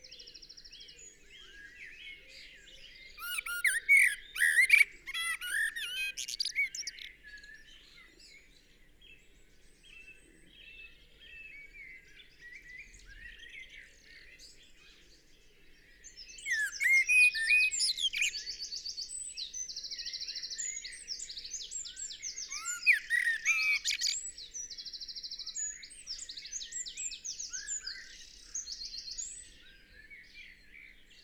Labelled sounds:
Common Blackbird (Turdus merula)
- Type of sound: song